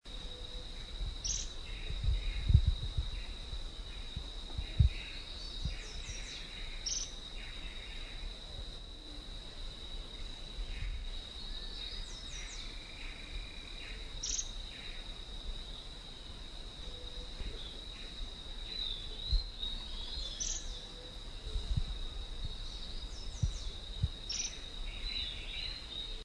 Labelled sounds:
Ochre-breasted Foliage-gleaner (Anabacerthia lichtensteini)
- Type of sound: call
- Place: Monte San Pedro Mi, Itapúa Department, Paraguay
- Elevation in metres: 220
- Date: 2001-10-06 06:30
- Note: Calls of one bird of unknown sex . It was carrying nest material to a hole in a dead tree